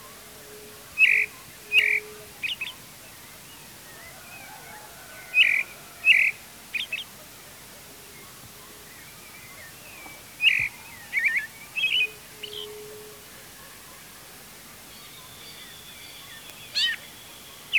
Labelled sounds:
Creamy-bellied Thrush (Turdus amaurochalinus)
- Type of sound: song